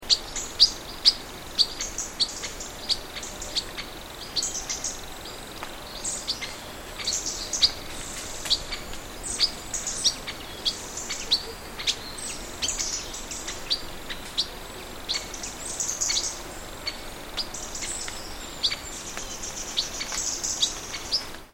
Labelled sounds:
European Pied Flycatcher (Ficedula hypoleuca)
- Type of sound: call
- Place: Lagoíña do Carreirón, Illa de Arousa, Pontevedra, Galicia, Spain
- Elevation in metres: 10
- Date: 2021-09-09 09:30
- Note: Pin-pong game between Ficedula hypoleuca and Dencrocopus major